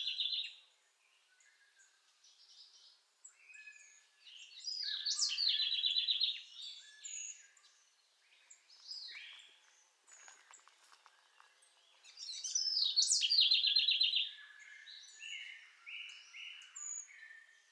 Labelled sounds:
House Wren (Troglodytes aedon)
- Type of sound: song